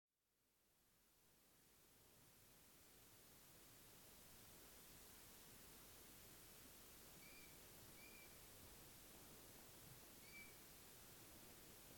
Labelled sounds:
European Golden Plover (Pluvialis apricaria)
- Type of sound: nocturnal flight call
- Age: adult
- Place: Rùm, Highland Council, Scotland, United Kingdom
- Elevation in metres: 10
- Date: 2023-04-20 22:36